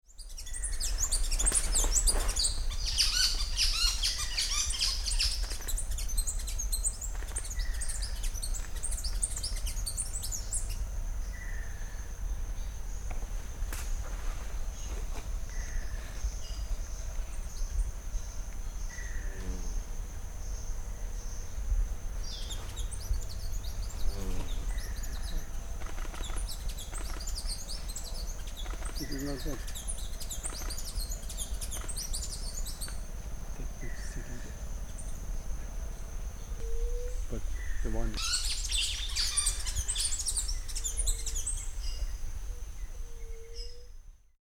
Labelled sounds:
Pearly-breasted Conebill (Conirostrum margaritae)
- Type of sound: song
- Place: Explor Napo lodge (river island), Peru
- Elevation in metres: 200
- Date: 2008-09-25 11:00
- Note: some background camera noise